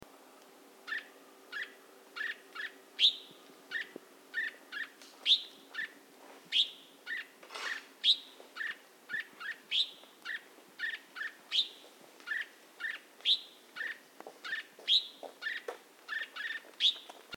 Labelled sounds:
Greyish-crowned Leafbird (Chloropsis lazulina)
- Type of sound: call?
- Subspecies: melliana
- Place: Cuc Phuong NP, Vietnam
- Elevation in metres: 500
- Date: 2010-02-16 11:17